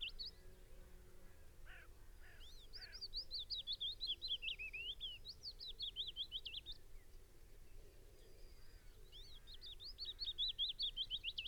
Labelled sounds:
Willow Warbler (Phylloscopus trochilus)